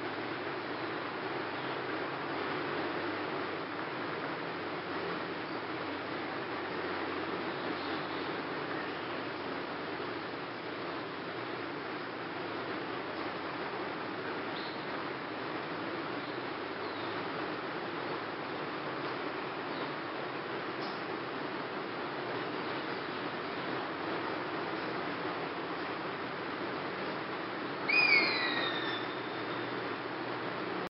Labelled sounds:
Grey Hawk (Buteo plagiatus)
- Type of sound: song